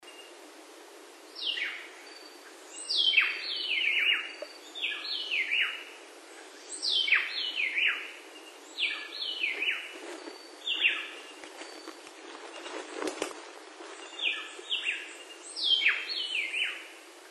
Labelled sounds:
Moustached Wren (Pheugopedius genibarbis)
- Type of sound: call, song
- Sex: female, male
- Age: adult
- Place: Mata do Cedro, Rio Largo, State of Alagoas, Brazil
- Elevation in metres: 150
- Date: 2010-07-25 10:00